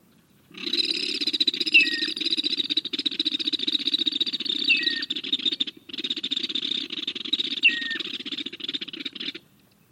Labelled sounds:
Bogota Rail (Rallus semiplumbeus)
- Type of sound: song
- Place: PNN Sumapáz, laguna de Chisacá, Colombia
- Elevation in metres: 3700
- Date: 2017-01-18 08:00